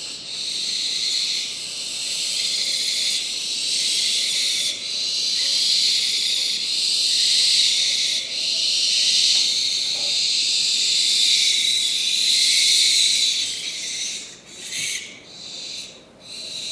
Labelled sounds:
Western Barn Owl (Tyto alba)